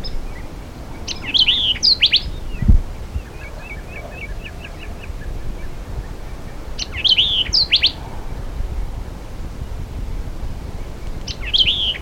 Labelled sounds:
White-eyed Vireo (Vireo griseus)
- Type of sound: song